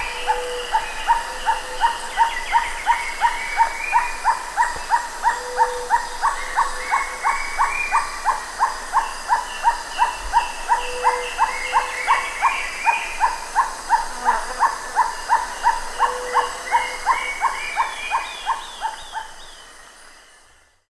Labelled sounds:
Black-throated Toucanet (Aulacorhynchus atrogularis)
- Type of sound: canto